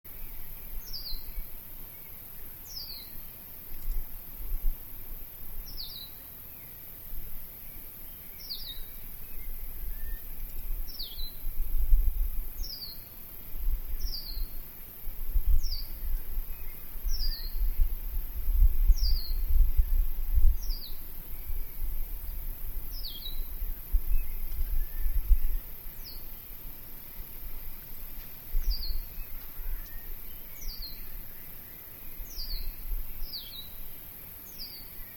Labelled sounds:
Grey-crowned Yellowthroat (Geothlypis poliocephala)
- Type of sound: song
- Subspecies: palpebralis
- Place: El Ocote, Cortés (15.267x-88.014), Honduras
- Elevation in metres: 70
- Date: 2016-08-07 12:00